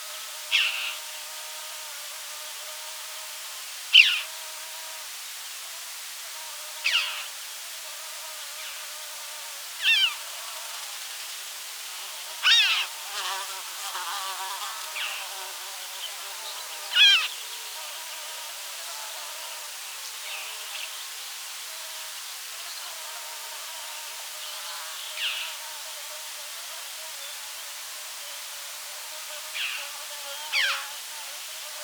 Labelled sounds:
Red-billed Chough (Pyrrhocorax pyrrhocorax)
- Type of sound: call, flight call
- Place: Tudela (near Ablitas), Navarra, Navarra, Spain
- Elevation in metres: 380
- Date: 2018-07-03 07:00